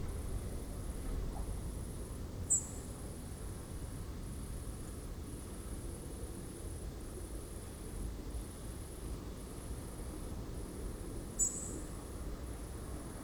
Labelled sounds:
European Robin (Erithacus rubecula)
- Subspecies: rubecula